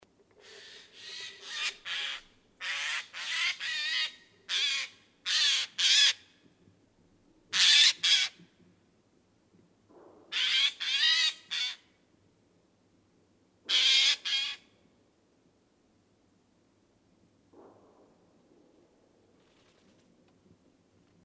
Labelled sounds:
Eurasian Jay (Garrulus glandarius)
- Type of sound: call
- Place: Middle Vistula, Warsaw, Poland
- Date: 2009-12-20 15:00